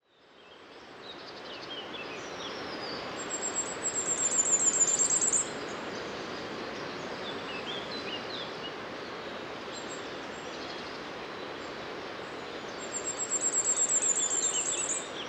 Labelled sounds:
Common Firecrest (Regulus ignicapilla)
- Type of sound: song
- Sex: male
- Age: adult
- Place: Arrondissement de Castres (near Mazamet), Tarn, Occitanie, France
- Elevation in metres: 340
- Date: 2023-03-30 10:30
- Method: in the hand